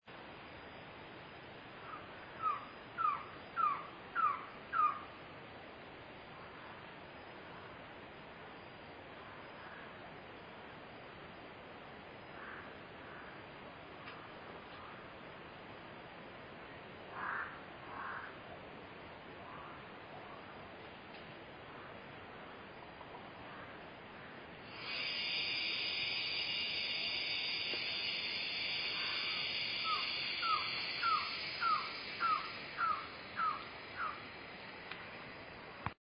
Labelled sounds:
Red-naped Trogon (Harpactes kasumba)
- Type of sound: song
- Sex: male
- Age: adult
- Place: Phukhao Thong, Sukhirin District, Narathiwat, Thailand
- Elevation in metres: 400
- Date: 2021-10-05 09:30